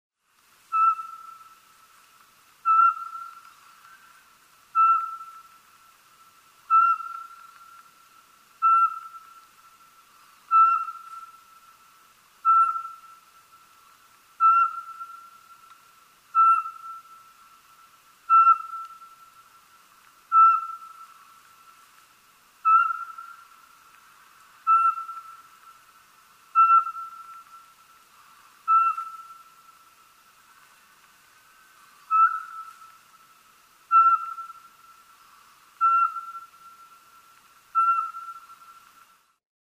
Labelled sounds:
Eurasian Pygmy Owl (Glaucidium passerinum)
- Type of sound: song
- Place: Södra Flänningen, N of Östervåla, Uppland, Sweden
- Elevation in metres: 50
- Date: 2011-03-12 18:10